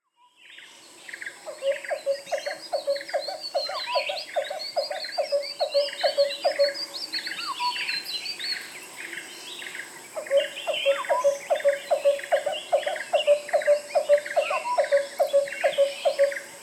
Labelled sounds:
Golden-whiskered Barbet (Psilopogon chrysopogon)
- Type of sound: song
- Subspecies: laetus
- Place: Fraser's Hill, Pahang, Malaysia
- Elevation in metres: 1200
- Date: 2019-09-12 08:00